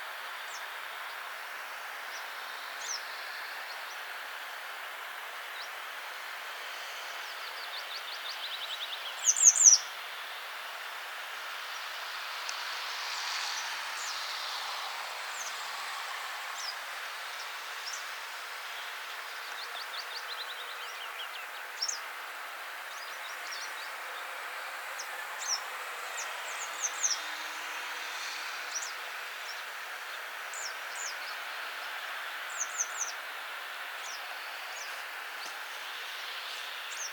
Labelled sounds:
Western Yellow Wagtail (Motacilla flava)